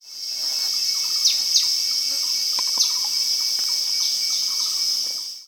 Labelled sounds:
Purple-naped Sunbird (Kurochkinegramma hypogrammicum)
- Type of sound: call
- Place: Seribu Riam, Murung Raya, Central Kalimantan, Indonesia
- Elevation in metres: 850
- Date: 2014-04-01 12:00